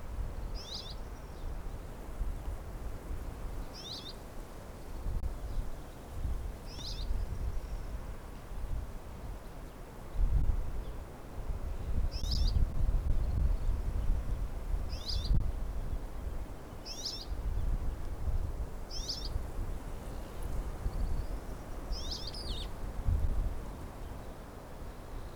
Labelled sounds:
Rock Sparrow (Petronia petronia)
- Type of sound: call